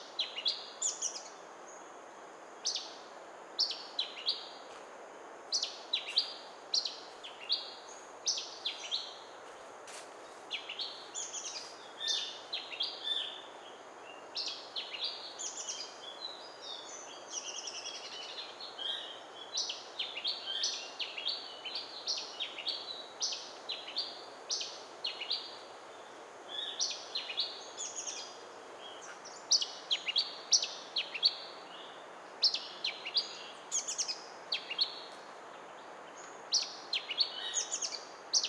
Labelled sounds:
Dusky Myzomela (Myzomela obscura)
- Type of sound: song